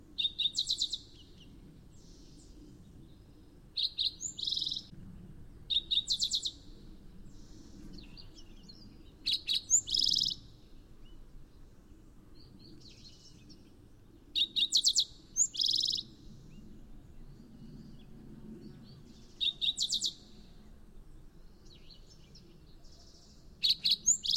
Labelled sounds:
Spotted Towhee (Pipilo maculatus)
- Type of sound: song
- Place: Aquila, Veracruz, Mexico
- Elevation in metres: 2100
- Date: 2015-07-18 11:00
- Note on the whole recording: one bird responding to another in the far back, we can heard Trogon mexicanus, Catharus aurantiirostris